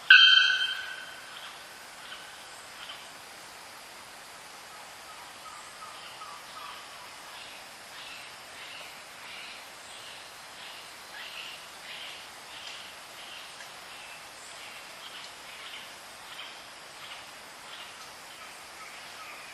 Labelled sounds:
Bare-throated Bellbird (Procnias nudicollis)
- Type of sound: song